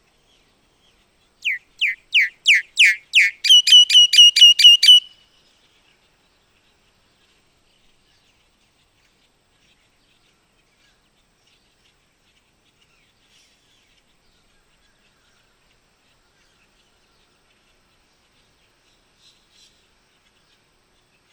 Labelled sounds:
Common Myna (Acridotheres tristis)
- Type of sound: song